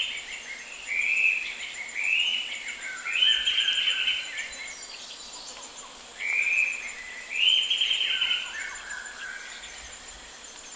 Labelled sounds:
White-breasted Mesite (Mesitornis variegatus)
- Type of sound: song